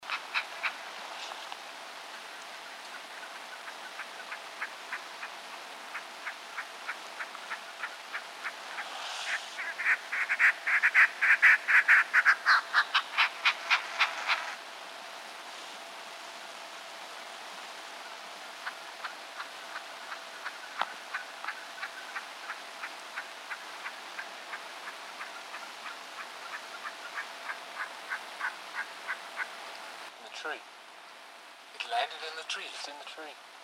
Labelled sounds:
Imperial Snipe (Gallinago imperialis)
- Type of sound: song
- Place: Pichincha: Loma Yanayacu Polylepis forest, Volcán Pichincha, Ecuador
- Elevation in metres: 3800
- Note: Perched in Polylepis tree after display flight. [voice of FL and Niels Krabbe :)]